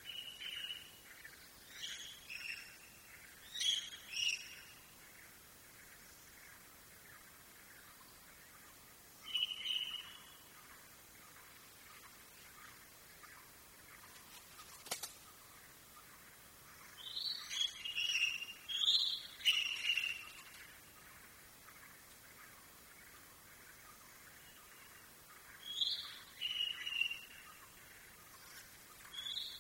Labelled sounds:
Indochinese Green Magpie (Cissa hypoleuca)